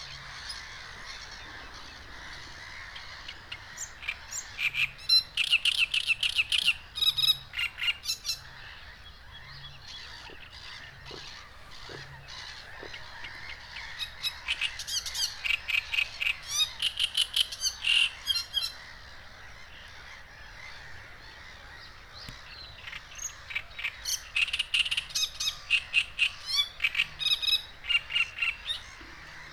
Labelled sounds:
Great Reed Warbler (Acrocephalus arundinaceus)
- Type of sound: song